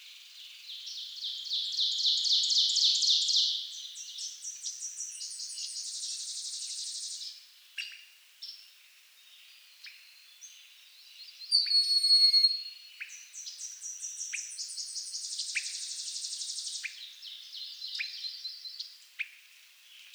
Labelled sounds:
Ovenbird (Seiurus aurocapilla)
- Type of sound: song